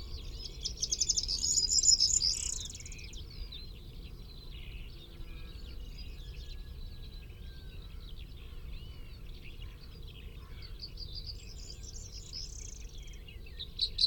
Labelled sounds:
Corn Bunting (Emberiza calandra)
- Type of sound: song